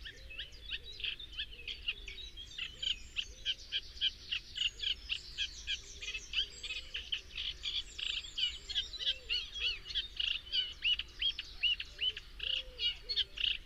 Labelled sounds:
Eurasian Reed Warbler (Acrocephalus scirpaceus)
- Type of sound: song